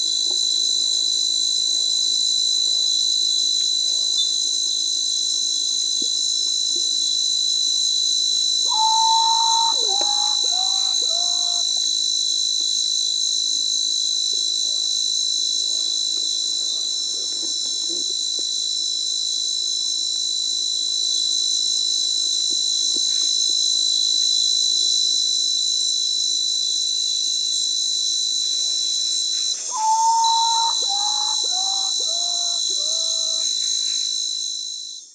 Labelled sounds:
Common Potoo (Nyctibius griseus)
- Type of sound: song